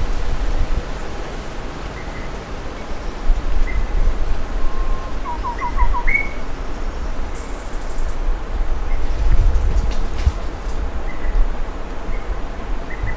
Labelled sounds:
Niceforo's Wren (Thryophilus nicefori)
- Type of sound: song